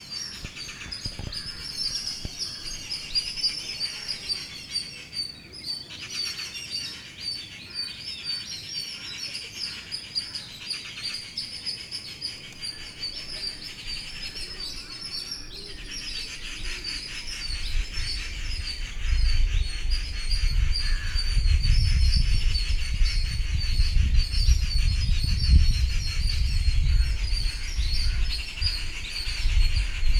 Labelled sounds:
Yellow-billed Babbler (Argya affinis)
- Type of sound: call
- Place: IIT Madras, Chennai, Tamil Nadu, India
- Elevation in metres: 10
- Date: 2019-04-08 07:42